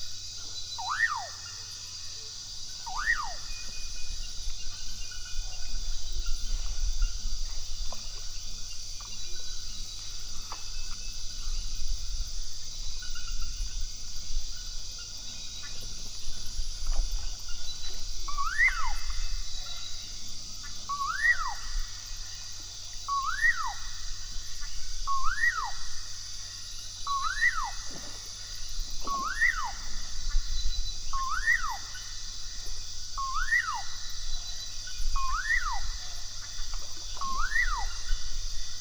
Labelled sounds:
Pauraque (Nyctidromus albicollis)
- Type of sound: song